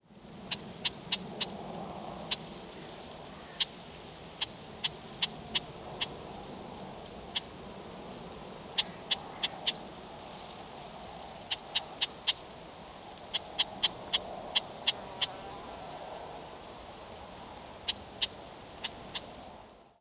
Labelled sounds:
Red-backed Shrike (Lanius collurio)
- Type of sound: alarm call
- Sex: female
- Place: Salles-la-Source, Aveyron, Occitanie, France
- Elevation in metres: 550
- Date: 2020-07-26 11:13